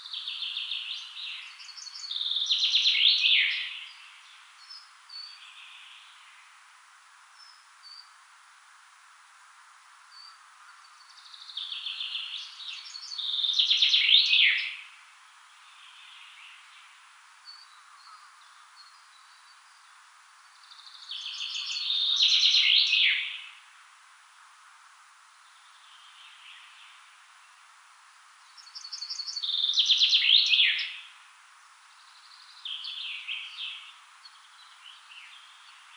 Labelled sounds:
Common Chaffinch (Fringilla coelebs)
- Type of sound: song